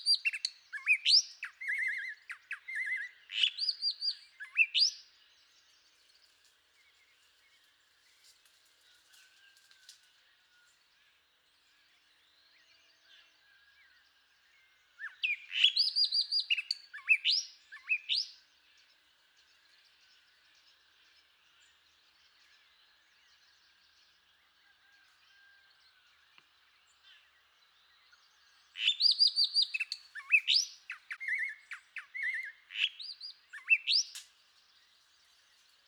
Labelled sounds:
Blue Mockingbird (Melanotis caerulescens)